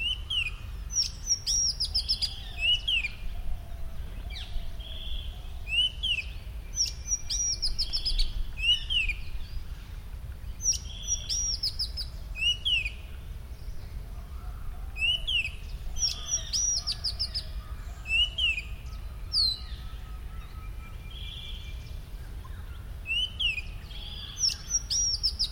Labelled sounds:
Oriental Magpie-Robin (Copsychus saularis)
- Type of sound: song